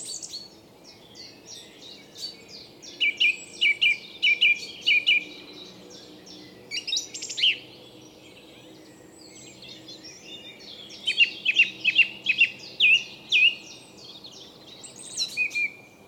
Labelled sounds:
Song Thrush (Turdus philomelos)
- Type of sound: song